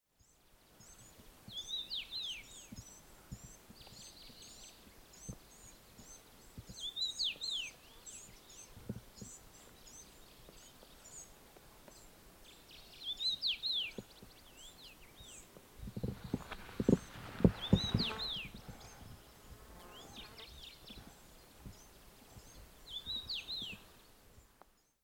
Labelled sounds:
Common Rosefinch (Carpodacus erythrinus)
- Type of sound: song
- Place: Bat-Ulzii, Övörkhangai, Mongolia
- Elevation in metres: 2500
- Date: 2019-07-19 08:00
- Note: Male singing on forest edge